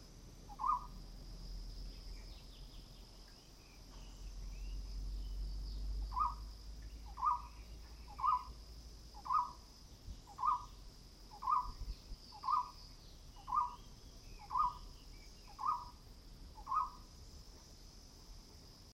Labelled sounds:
Golden-throated Barbet (Psilopogon franklinii)
- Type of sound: call